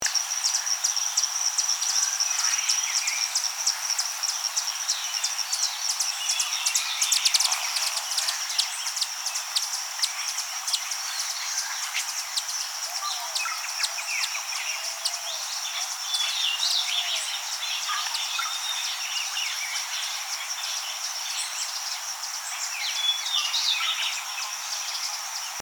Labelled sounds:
Esmeraldas Woodstar (Chaetocercus berlepschi)
- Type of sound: call
- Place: Ayampe, Manabi, Ecuador
- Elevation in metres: 50
- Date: 2008-01-15 16:45
- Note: calls from a female visitng a patch of flowers